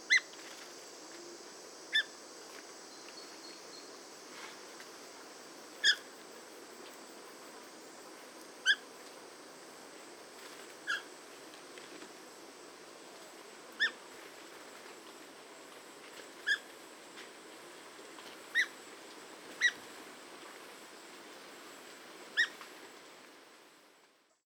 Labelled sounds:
White-streaked Friarbird (Melitograis gilolensis)
- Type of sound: alarm call